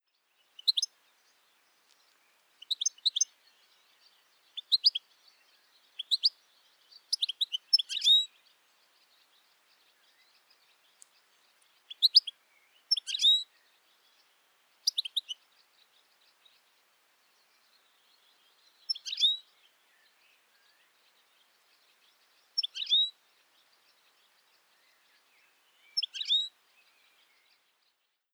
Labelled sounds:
European Goldfinch (Carduelis carduelis)
- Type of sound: call
- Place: Rõude, Lääne-Nigula Parish, Lääne maakond, Estonia
- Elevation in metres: 10
- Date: 2021-06-03 18:00
- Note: HPF NR. Same as XC656496, XC656495, XC656494, XC656497 and XC656493